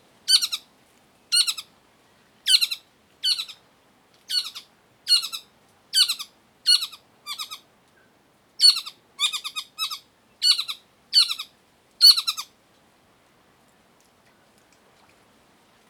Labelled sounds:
North Island Saddleback (Philesturnus rufusater)
- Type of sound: call